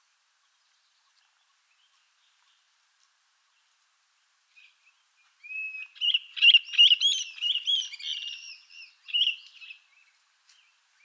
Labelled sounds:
Dusky-capped Flycatcher (Myiarchus tuberculifer)